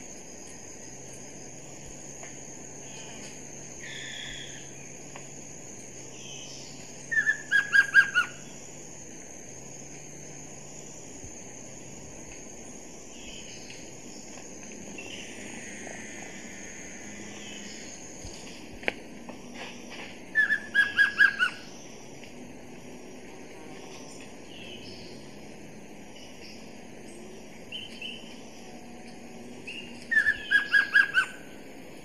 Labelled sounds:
Collared Trogon (Trogon collaris)
- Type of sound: song